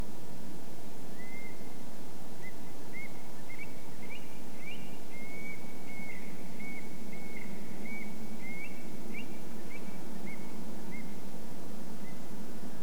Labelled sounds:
Eurasian Stone-curlew (Burhinus oedicnemus)
- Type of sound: nocturnal flight call
- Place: Beaumont-lès-Valence, Drôme, Auvergne-Rhône-Alpes, France
- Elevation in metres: 150
- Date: 2020-04-09 03:21